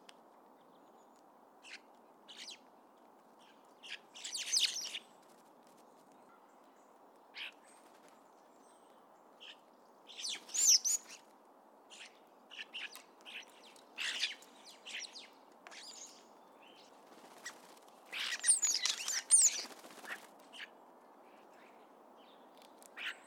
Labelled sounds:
Common Starling (Sturnus vulgaris)
- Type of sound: call